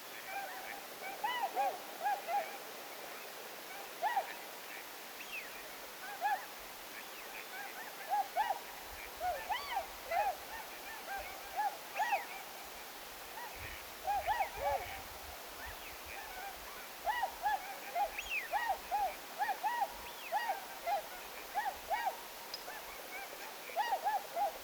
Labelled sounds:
Tundra Swan (Cygnus columbianus)
- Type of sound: nocturnal flight call